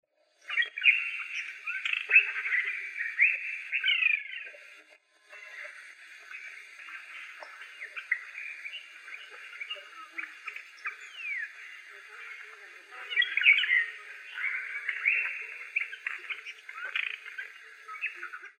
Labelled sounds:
Kenrick's Starling (Poeoptera kenricki)
- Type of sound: call
- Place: Amani Mountain Reserve, Tanga, Tanzania
- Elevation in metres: 950
- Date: 2011-11-05 17:41
- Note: Habitat: secondary tropical forest